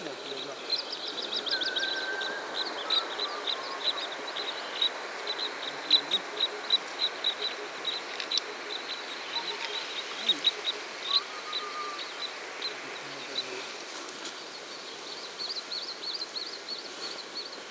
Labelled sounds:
Red Crossbill (Loxia curvirostra)
- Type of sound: flight call
- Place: Kabansky District, Buryatia, Russian Federation
- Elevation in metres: 440
- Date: 2019-06-26 05:00